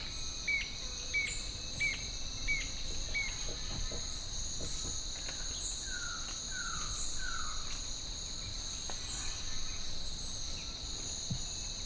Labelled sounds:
Yellow-throated Antwren (Myrmotherula ambigua)